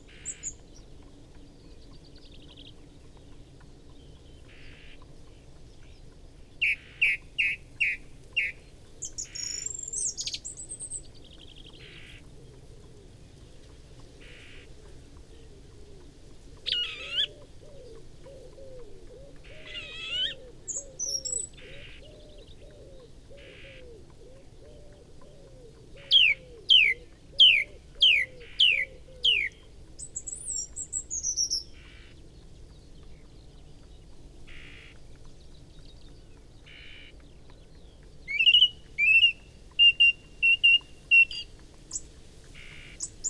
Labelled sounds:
Song Thrush (Turdus philomelos)
- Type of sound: song